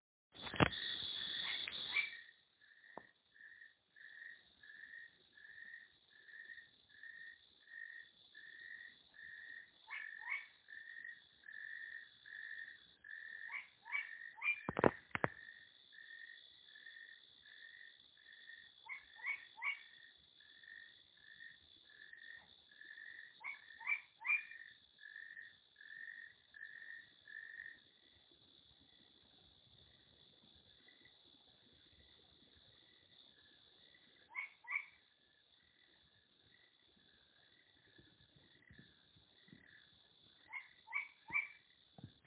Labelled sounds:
Tawny Owl (Strix aluco)
- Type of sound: call
- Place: Lavre, Montemor-o-Novo, Évora, Portugal
- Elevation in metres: 170
- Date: 2020-04-07 21:00
- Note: The bird was in a tree above us and fly to another tree